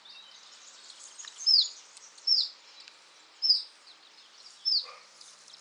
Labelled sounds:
Iberian Chiffchaff (Phylloscopus ibericus)
- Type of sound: call
- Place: Estella, Navarra, Spain
- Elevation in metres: 420
- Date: 2018-04-04 12:00